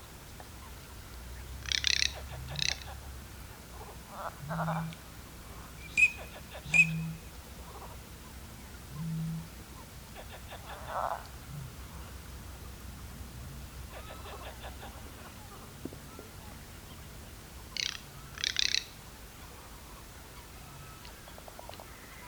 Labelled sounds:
Eurasian Teal (Anas crecca)
- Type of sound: flight call